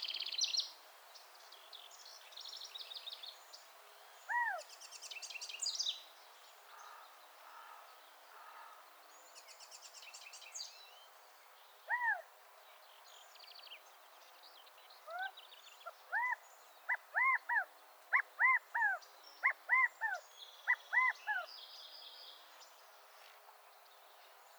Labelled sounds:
California Quail (Callipepla californica)
- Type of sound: call